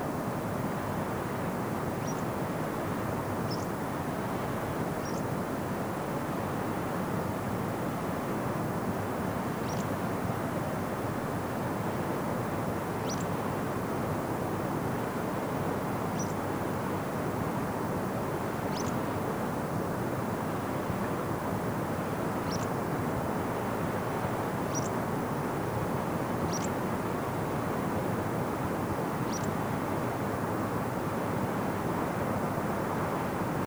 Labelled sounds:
Tufted Tit-Tyrant (Anairetes parulus)
- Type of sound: dawn song